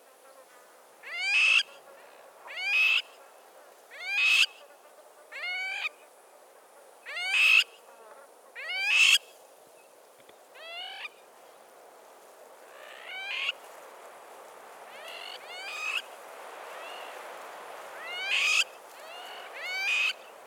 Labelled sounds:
Crowned Lapwing (Vanellus coronatus)
- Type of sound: call